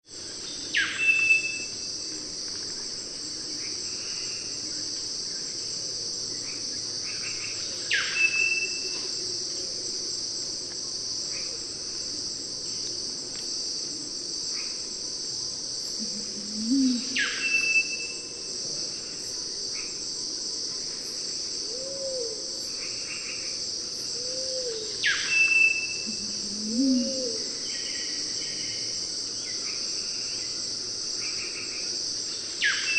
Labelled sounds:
White-bellied Thicket Fantail (Rhipidura leucothorax)
- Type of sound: song
- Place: Nimbokrang, Papua, New Guinea, Indonesia
- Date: 2009-07-13